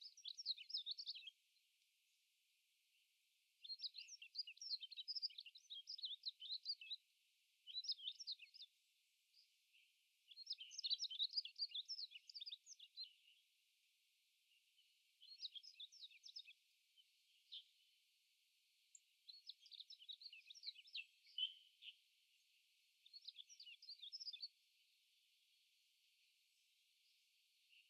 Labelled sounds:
Yellow-throated Bunting (Emberiza elegans)